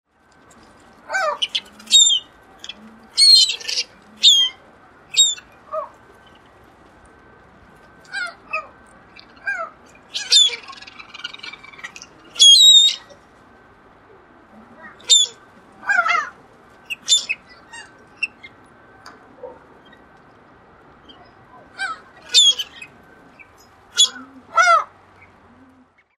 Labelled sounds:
Mediterranean Gull (Ichthyaetus melanocephalus)
- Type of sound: call
- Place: Southend Pier, Southend-on-Sea, United Kingdom
- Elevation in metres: 4
- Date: 2018-02-17 13:00